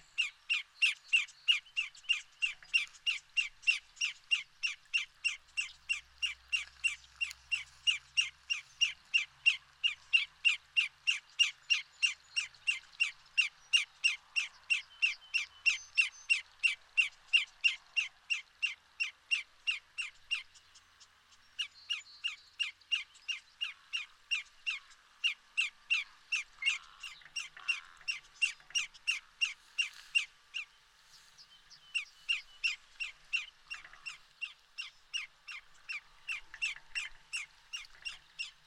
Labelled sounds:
Greater Yellowlegs (Tringa melanoleuca)
- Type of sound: alarm call